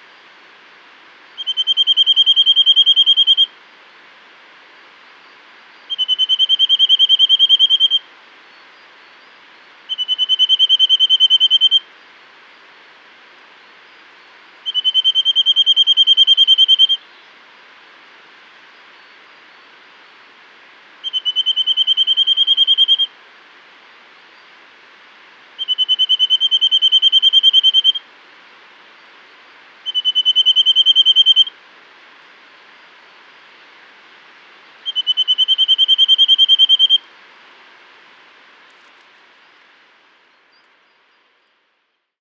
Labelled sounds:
Corsican Nuthatch (Sitta whiteheadi)
- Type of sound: song